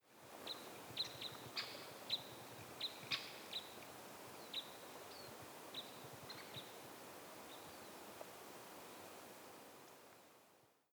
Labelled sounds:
Red Crossbill (Loxia curvirostra)
- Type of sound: flight call
- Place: Naturpark Stromberg-Heuchelberg, Baden-Württemberg, Germany
- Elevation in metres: 260
- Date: 2019-01-27 15:39
- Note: Type N8. Crossbill in low flight over forest. High-pass filter 75 Hz 48 dB, 400 Hz 12 dB